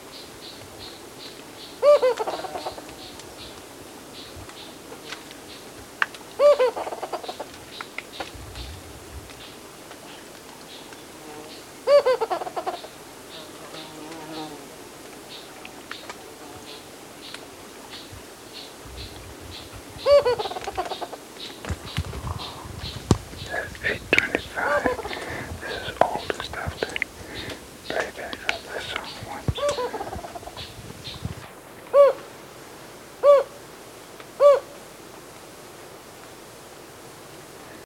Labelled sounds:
Jocotoco Antpitta (Grallaria ridgelyi)